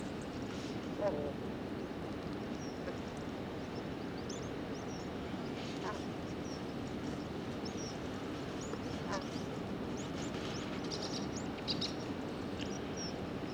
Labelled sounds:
Brant Goose (Branta bernicla)
- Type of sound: call
- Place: Arrondissement de Quimper (near Île-de-Sein), Finistère, Bretagne, France
- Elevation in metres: 10
- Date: 2023-10-01 09:30